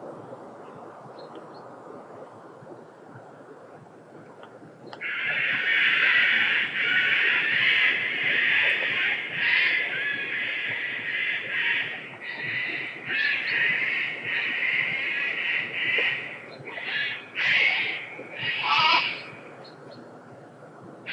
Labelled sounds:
Eurasian Jay (Garrulus glandarius)
- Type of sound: alarm call